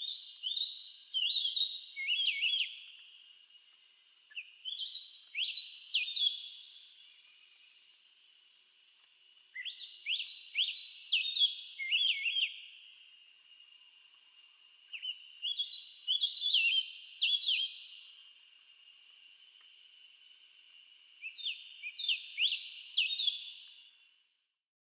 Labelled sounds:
Puff-backed Bulbul (Euptilotus eutilotus)